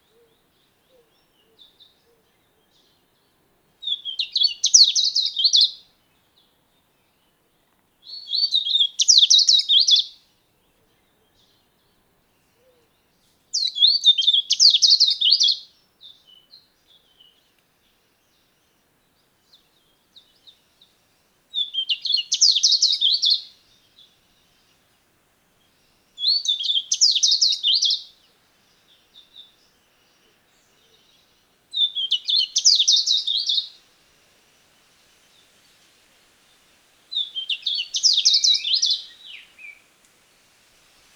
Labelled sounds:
Small Lifou White-eye (Zosterops minutus)
- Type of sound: song